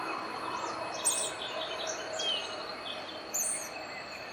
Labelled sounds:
Variegated Flycatcher (Empidonomus varius)
- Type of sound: song
- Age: adult
- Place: Parque Estadual Altamiro de Moura Pacheco, Goianápolis, Goiás, Brazil
- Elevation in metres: 800
- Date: 2022-10-08 5:54
- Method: in the hand